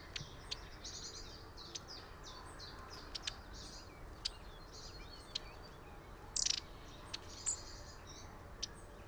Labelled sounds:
Long-tailed Tit (Aegithalos caudatus)
- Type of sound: call
- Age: adult
- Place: Suedsee, Laupheim, Biberach, Tübingen, Baden-Württemberg, Germany
- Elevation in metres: 500
- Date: 2023-04-14 12:00
- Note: Bird calling while foraging. Three different call types. Several "tsack" or "tschack", one rattle and one high pitched "sri". High-Pass-filtered with frequency 500 Hz and roll-off 6 dB